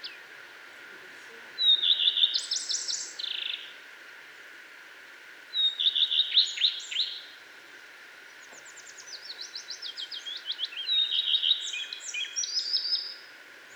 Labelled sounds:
Common Redstart (Phoenicurus phoenicurus)
- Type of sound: song